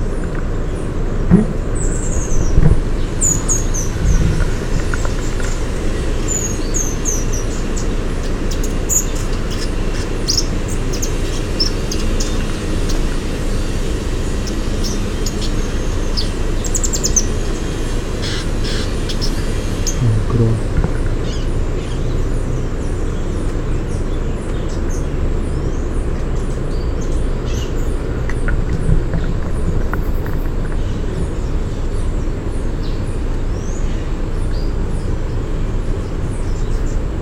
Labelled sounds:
Scaly-breasted Hummingbird (Phaeochroa cuvierii)
- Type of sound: song